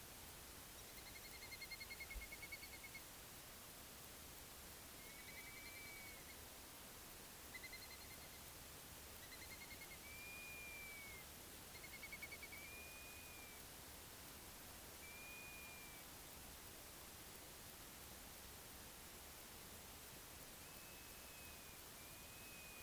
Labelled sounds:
Eurasian Whimbrel (Numenius phaeopus)